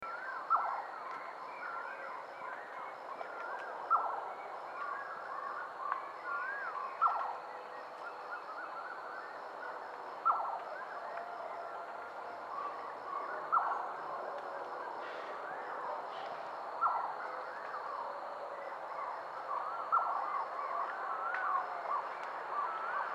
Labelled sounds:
Jerdon's Nightjar (Caprimulgus atripennis)
- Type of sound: song
- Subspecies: atripennis
- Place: Thattekad--The Hornbill Camp, Ernakulam County, Kerala, India
- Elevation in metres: 40
- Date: 2016-02-02 06:12